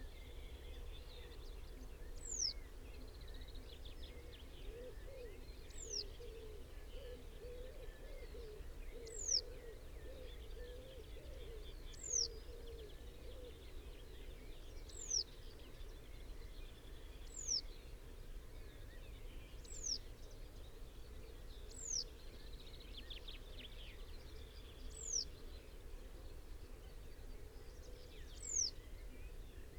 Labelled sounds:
Western Yellow Wagtail (Motacilla flava)